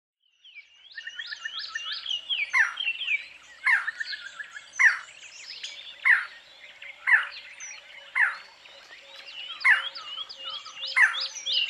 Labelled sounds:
Black-throated Barbet (Tricholaema melanocephala)
- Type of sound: call
- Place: Near Lembeni, Kilimanjaro, Tanzania
- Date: 2019-11-07 07:30